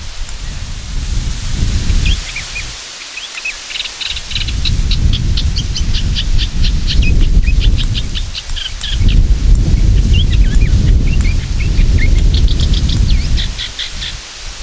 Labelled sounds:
African Reed Warbler (Acrocephalus baeticatus)
- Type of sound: call